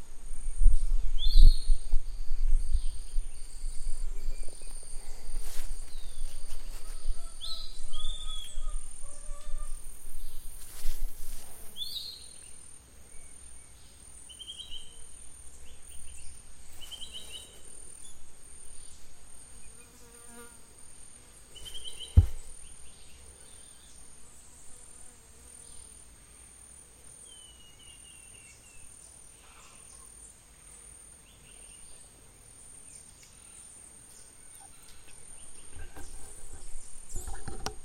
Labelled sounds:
Piratic Flycatcher (Legatus leucophaius)
- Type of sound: song